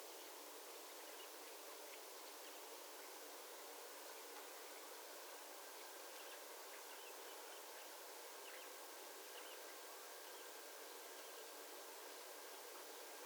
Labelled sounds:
Roseate Tern (Sterna dougallii)
- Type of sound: flight call, nocturnal flight call
- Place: Great Britain (near Weymouth), Dorset, England, United Kingdom
- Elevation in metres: 20
- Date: 2020-05-03 02:30